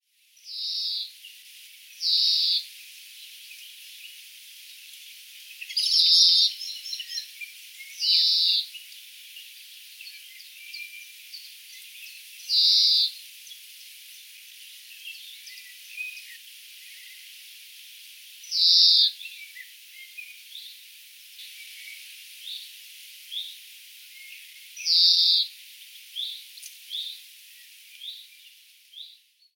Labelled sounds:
European Greenfinch (Chloris chloris)
- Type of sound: call
- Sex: male
- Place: Immenstaad Friedhof, Bodenseekreis, Baden-Württemberg, Germany
- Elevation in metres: 420
- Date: 2016-06-25 13:00